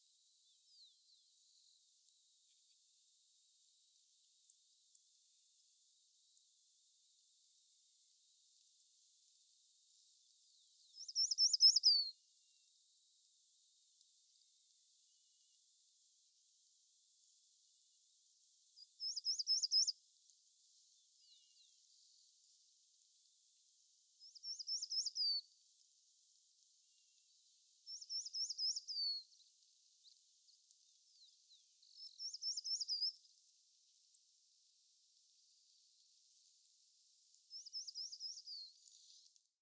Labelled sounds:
Plumbeous Sierra Finch (Geospizopsis unicolor)
- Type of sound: call